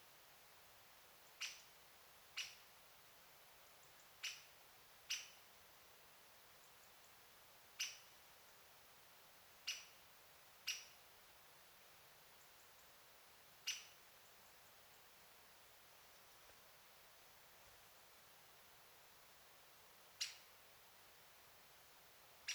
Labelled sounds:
Great Spotted Woodpecker (Dendrocopos major)